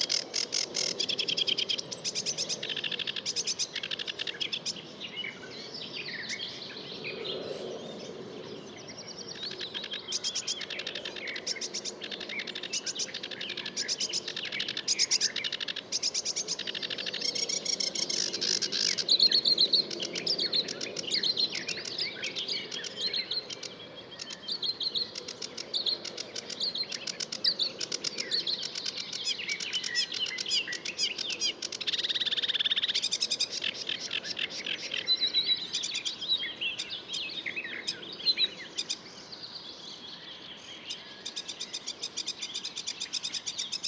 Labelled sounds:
Sedge Warbler (Acrocephalus schoenobaenus)
- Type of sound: song